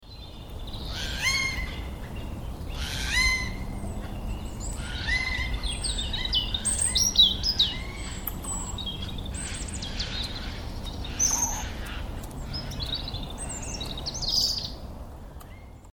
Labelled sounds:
Eurasian Jay (Garrulus glandarius)
- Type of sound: call
- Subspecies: glandarius
- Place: Vesancy, Ain, France
- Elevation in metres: 700
- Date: 2012-03-17 9:30
- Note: Courtship calls. Also a Red Squirrel calling